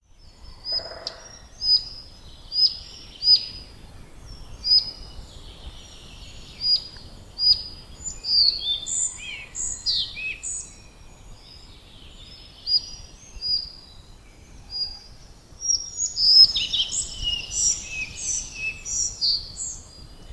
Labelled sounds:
Collared Flycatcher (Ficedula albicollis)
- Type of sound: call, song
- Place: Jezerce, Općina Plitvička Jezera, Lika-Senj County, Croatia
- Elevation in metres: 750
- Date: 2014-04-20 08:00